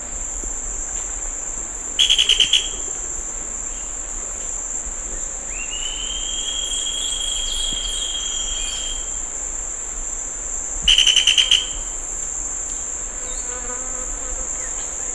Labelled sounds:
Scale-crested Pygmy Tyrant (Lophotriccus pileatus)
- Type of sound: call
- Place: Palmichal area, Carabobo, Venezuela
- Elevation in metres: 600
- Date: 1995-06-04 10:00
- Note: ID certainty 100%. (Archiv. tape 18 side B track 24 seq. A)